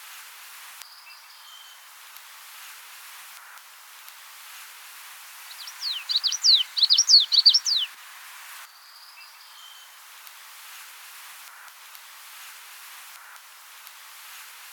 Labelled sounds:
Common Yellowthroat (Geothlypis trichas)
- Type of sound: song
- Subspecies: arizela
- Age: adult
- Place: Swan Lake, Victoria, Vancouver Island, BC, Canada
- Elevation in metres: 10
- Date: 2022-05-20 14:00
- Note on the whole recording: Four natural vocalizations from a single individual in wet grasslands near lake